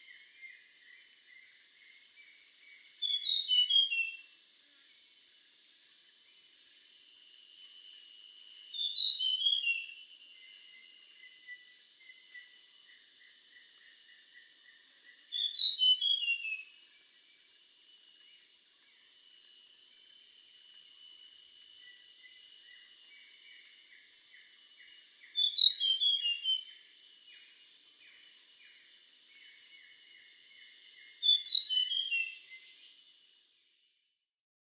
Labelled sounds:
Indochinese Blue Flycatcher (Cyornis sumatrensis)
- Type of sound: song